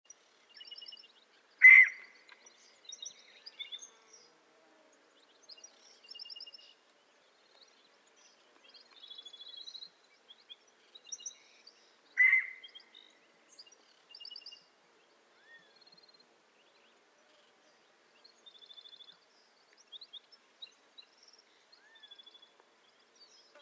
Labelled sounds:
Scaled Quail (Callipepla squamata)
- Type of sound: call, song
- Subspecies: pallida
- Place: Round Valley, Chiricahua Mountains, Cochise Co., Arizona, United States
- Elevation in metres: 1300
- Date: 2013-08-02 08:31